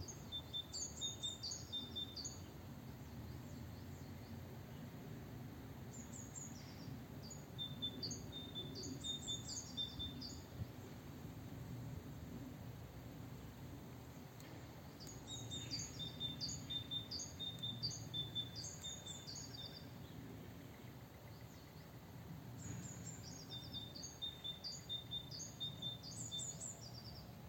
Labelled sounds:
Great Tit (Parus major)
- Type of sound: song